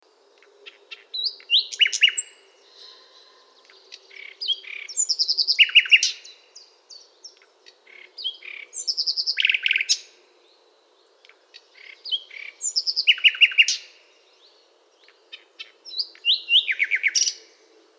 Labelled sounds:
Common Nightingale (Luscinia megarhynchos)
- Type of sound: song
- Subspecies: megarhynchos
- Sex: male
- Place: Forêt de Sénart (near Draveil), Essonne, Île-de-France, France
- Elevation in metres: 90
- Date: 2004-04-08 09:00